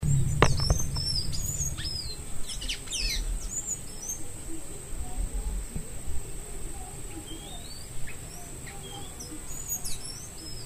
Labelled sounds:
Sayaca Tanager (Thraupis sayaca)
- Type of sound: song
- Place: Alejandra, Santa Fe, Argentina
- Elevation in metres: 40
- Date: 2012-03-08